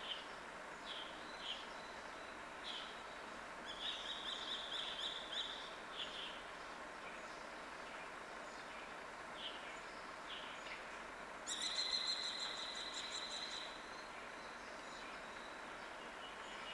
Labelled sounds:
Common Kestrel (Falco tinnunculus)
- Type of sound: call